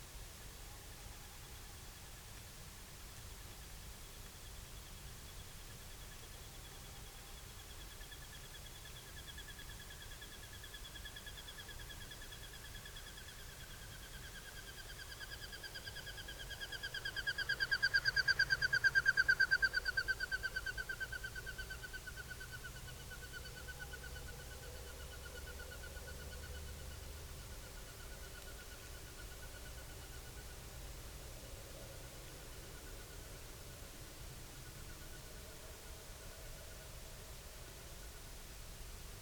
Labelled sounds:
Common Goldeneye (Bucephala clangula)
- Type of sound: flight call
- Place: Tjele, Viborg Municipality, Central Denmark Region, Denmark
- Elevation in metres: 10
- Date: 2022-11-13 06:00